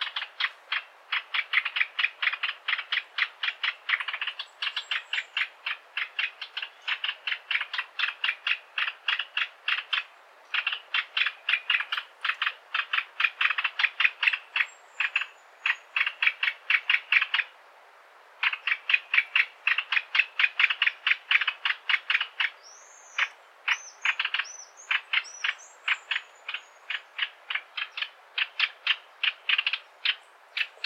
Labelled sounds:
Plain-tailed Wren (Pheugopedius euophrys)
- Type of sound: call